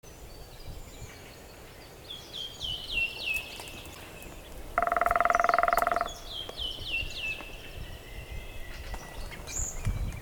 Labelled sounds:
Grey-headed Woodpecker (Picus canus)
- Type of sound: drumming
- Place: Kiknursky District, Kirovskaya oblast, Russian Federation
- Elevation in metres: 140
- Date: 2014-04-17 10:00